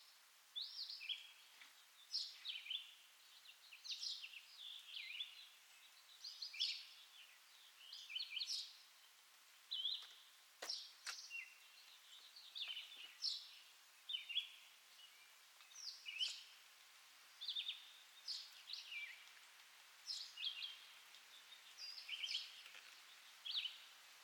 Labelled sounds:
Red-eyed Vireo (Vireo olivaceus)
- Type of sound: song